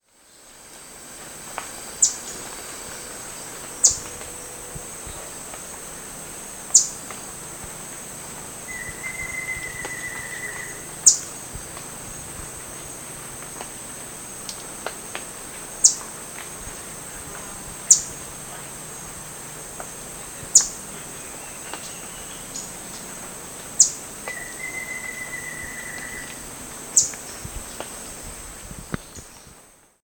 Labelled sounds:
American Redstart (Setophaga ruticilla)
- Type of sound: call
- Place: Lamanai Outpost Lodge, Orange Walk, Belize
- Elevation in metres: 20
- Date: 2014-12-23 07:20